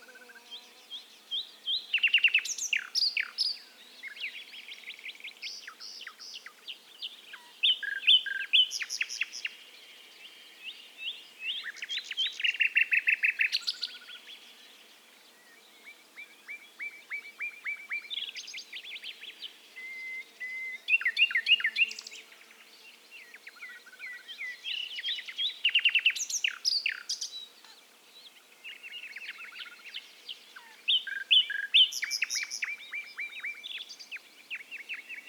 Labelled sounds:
Common Nightingale (Luscinia megarhynchos)
- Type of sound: song